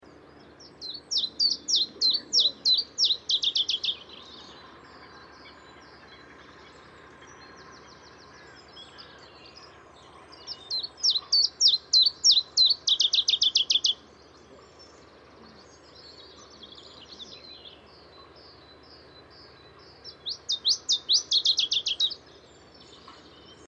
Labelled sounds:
Iberian Chiffchaff (Phylloscopus ibericus)
- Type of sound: song
- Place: City of Canterbury (near Ickham), Kent, England, United Kingdom
- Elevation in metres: 10
- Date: 2017-04-03 12:30